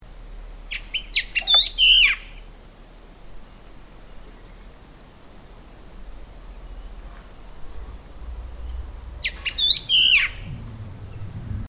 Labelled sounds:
Brown Parrotbill (Cholornis unicolor)
- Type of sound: song
- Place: Yotongla, Bhutan
- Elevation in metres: 3200
- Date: 2011-08-04 10:40